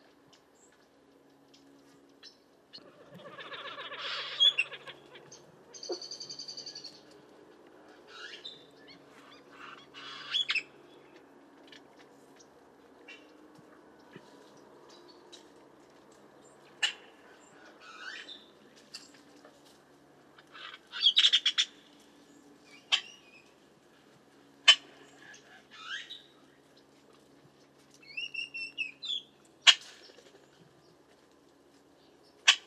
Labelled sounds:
Great-tailed Grackle (Quiscalus mexicanus)